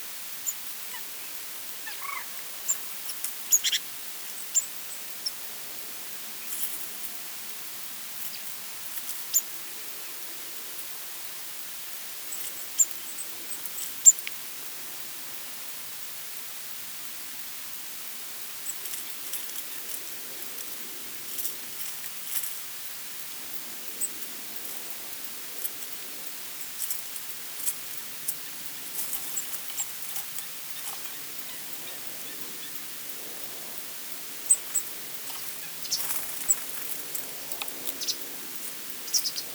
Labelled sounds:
Great Tit (Parus major)
- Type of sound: flight call
- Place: Parc de Saint-Cloud (near Saint-Cloud), Hauts-de-Seine, Île-de-France, France
- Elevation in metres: 130
- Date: 2019-08-10 07:00